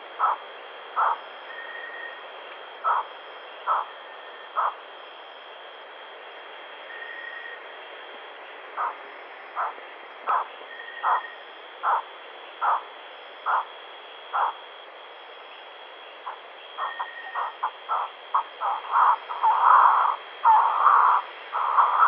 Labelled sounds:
Cebu Hawk-Owl (Ninox rumseyi)
- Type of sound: call